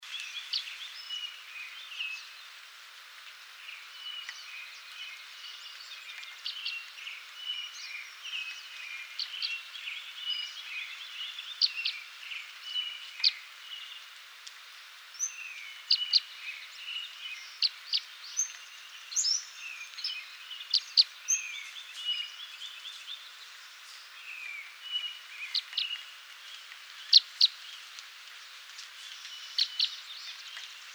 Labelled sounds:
Red Crossbill (Loxia curvirostra)
- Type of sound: call
- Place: Stewart, British Columbia, Canada
- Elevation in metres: 20
- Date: 2014-06-23 08:18